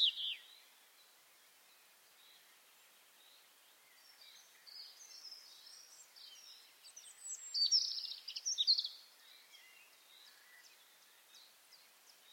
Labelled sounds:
European Robin (Erithacus rubecula)
- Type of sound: song